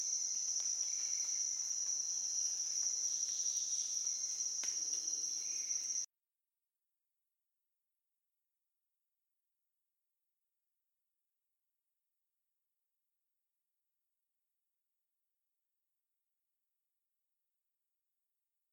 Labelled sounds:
Golden-sided Euphonia (Euphonia cayennensis)
- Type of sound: call
- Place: Rio Preto da Eva, State of Amazonas, Brazil
- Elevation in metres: 120
- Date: 2018-07-17 06:24